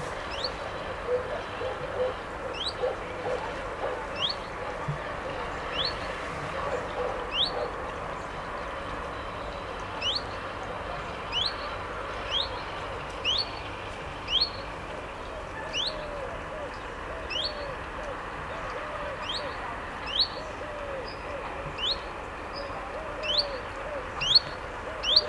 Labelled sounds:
Common Chiffchaff (Phylloscopus collybita)
- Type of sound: call